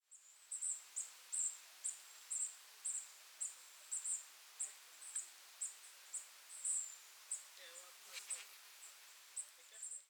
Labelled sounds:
Madeira Firecrest (Regulus madeirensis)
- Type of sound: call
- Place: Madeira, Madeira, Portugal
- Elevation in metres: 1200
- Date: 2012-08-02 11:00